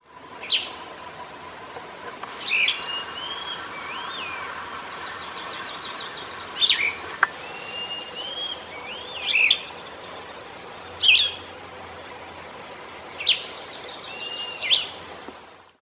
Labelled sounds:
Orange-crowned Warbler (Leiothlypis celata)
- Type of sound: song
- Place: Reef Campground, Carr Canyon, Cochise County, Arizona, United States
- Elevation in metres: 2200
- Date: 2015-04-24 08:17